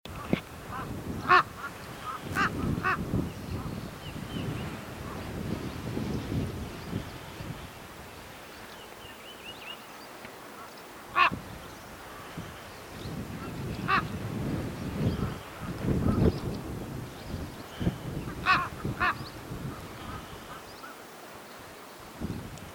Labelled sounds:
Northern Raven (Corvus corax)
- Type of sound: call
- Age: adult
- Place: Páramos del Duratón (near Burgomillodo), Segovia, Castilla y León, Spain
- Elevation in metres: 900
- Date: 2022-03-29 11:15